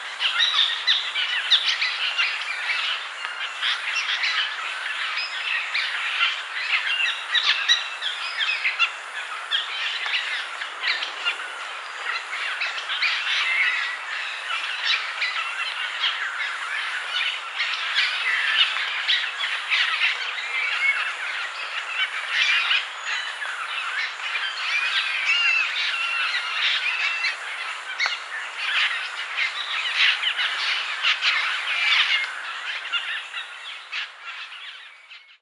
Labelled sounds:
Black Bulbul (Hypsipetes leucocephalus)